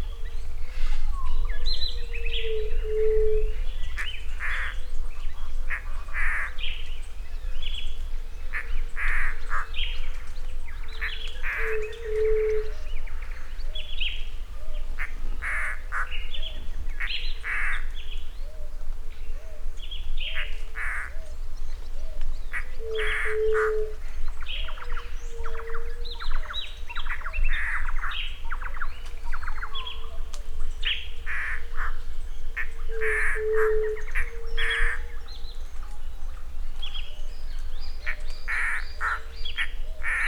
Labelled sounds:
Mato Grosso Antbird (Cercomacra melanaria)
- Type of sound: song